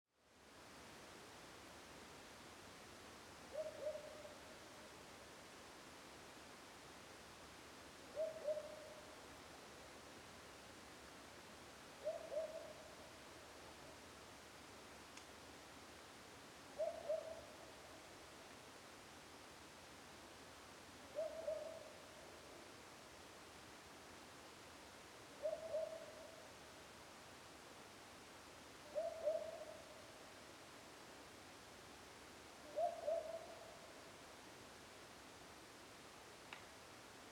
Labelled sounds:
Barking Owl (Ninox connivens)
- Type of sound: song
- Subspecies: connivens
- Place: Gilgai Wetland, Pilliga, New South Wales, Australia
- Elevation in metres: 220
- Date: 2020-06-27 22:00